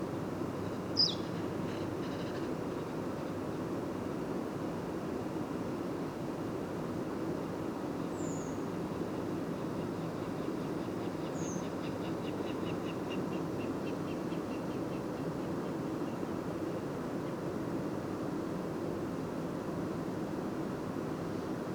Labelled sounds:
Redwing (Turdus iliacus)
- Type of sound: nocturnal flight call
- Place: Savigny-sur-Orge, Essonne, Île-de-France, France
- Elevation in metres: 90
- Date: 2020-04-02 02:43
- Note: Un cri un peu spécial au début puis des cris classiques plus faibles. 3 individus